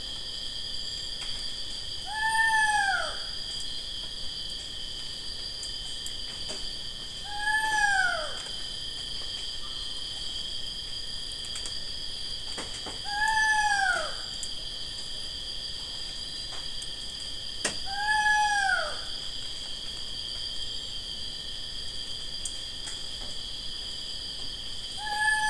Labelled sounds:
Mottled Owl (Strix virgata)